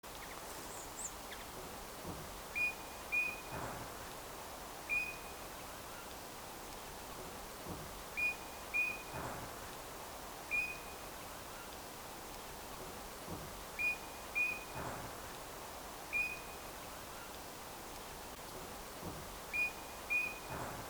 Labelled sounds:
Eurasian Bullfinch (Pyrrhula pyrrhula)
- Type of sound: call
- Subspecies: ssp
- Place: Viktoriya, gorod Cheboksary, Chuvashia, Russian Federation
- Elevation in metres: 120
- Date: 2016-10-21 10:00